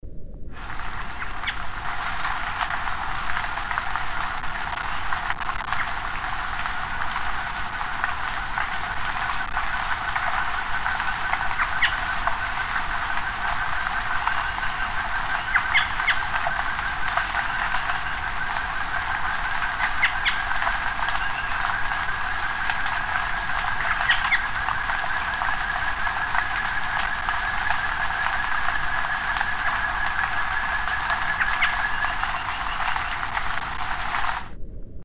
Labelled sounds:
Barred Antthrush (Chamaeza mollissima)
- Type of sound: Song
- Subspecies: mollissima
- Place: Entre La Romelia y El Planchon (PNN Munchique), Charguayaco, Vereda La Romelia, Mpio El Tambo, Cauca, Colombia
- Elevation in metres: 2300
- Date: 2000-09-27